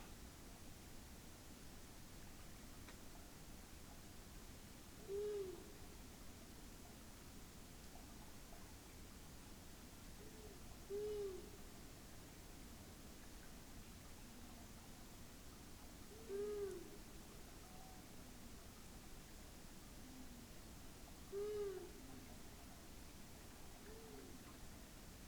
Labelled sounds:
Long-eared Owl (Asio otus)